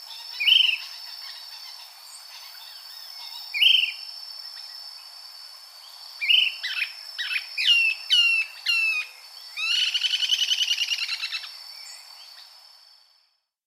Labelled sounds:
Short-crested Flycatcher (Myiarchus ferox)
- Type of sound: song
- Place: Reserva Ecológica de Guapi Açu (REGUA), RJ, Brazil
- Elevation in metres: 30
- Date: 2015-11-21 18:30
- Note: same bird as XC291476 after playback of it's own song